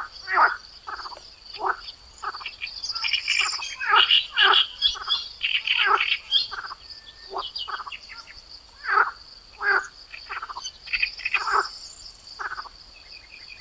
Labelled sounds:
Great Reed Warbler (Acrocephalus arundinaceus)
- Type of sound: song